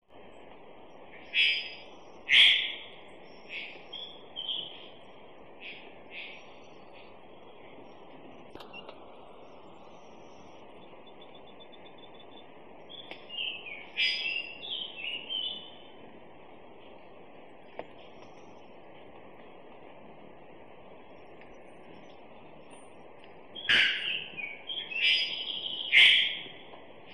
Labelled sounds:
Three-wattled Bellbird (Procnias tricarunculatus)
- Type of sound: song
- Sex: male
- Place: Fortuna Forest Reserve, Chiriquí, Panama
- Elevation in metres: 1400
- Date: 2011-03-31 10:00